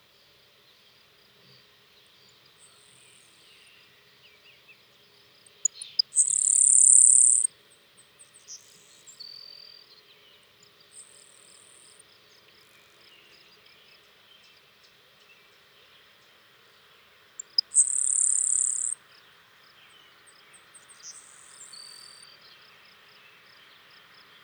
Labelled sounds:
Grasshopper Sparrow (Ammodramus savannarum)
- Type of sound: song